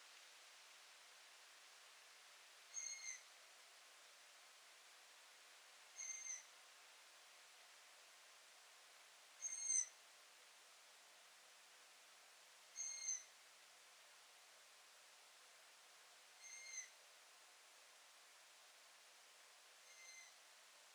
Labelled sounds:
Long-eared Owl (Asio otus)
- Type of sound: call